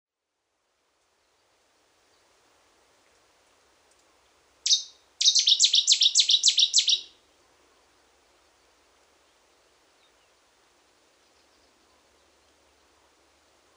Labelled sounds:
Cetti's Warbler (Cettia cetti)
- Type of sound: song
- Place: Zoni G, Epirus, Ipiros Ditiki Makedonia, Greece
- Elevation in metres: 0
- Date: 2011-05-25 07:30